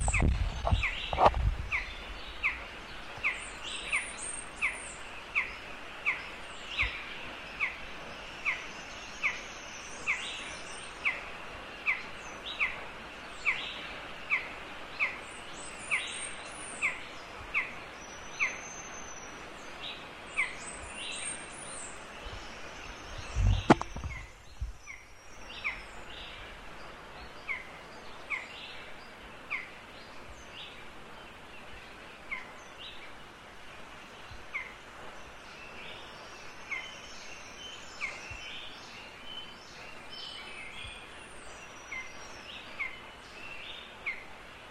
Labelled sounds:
Rufous-vented Tapaculo (Scytalopus femoralis)
- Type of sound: song